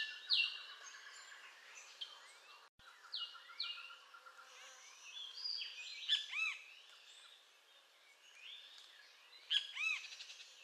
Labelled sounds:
Streak-backed Oriole (Icterus pustulatus)